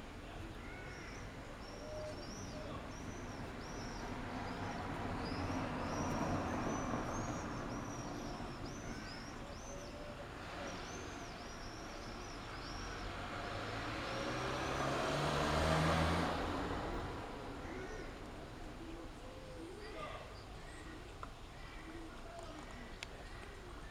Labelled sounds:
Eurasian Collared Dove (Streptopelia decaocto)